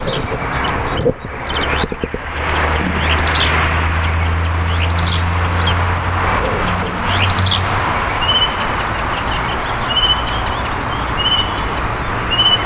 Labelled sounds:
Blyth's Reed Warbler (Acrocephalus dumetorum)
- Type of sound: song
- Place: Ekmans, Umeå, Västerbottens län, Sweden
- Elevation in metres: 10
- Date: 2019-06-11 00:15